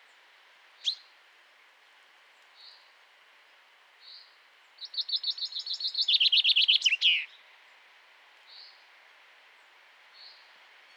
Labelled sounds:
Common Chaffinch (Fringilla coelebs)
- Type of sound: song